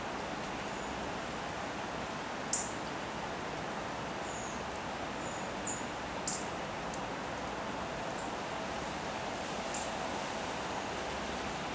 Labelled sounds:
Hawfinch (Coccothraustes coccothraustes)
- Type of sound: nocturnal flight call
- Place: Dunkerque, Nord, Hauts-de-France, France
- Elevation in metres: 10
- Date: 2020-10-13 04:24